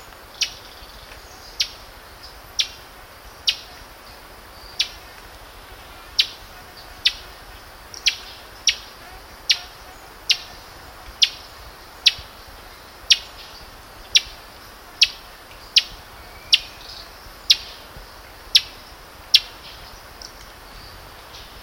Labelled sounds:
Evergreen Forest Warbler (Bradypterus lopezi)
- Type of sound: call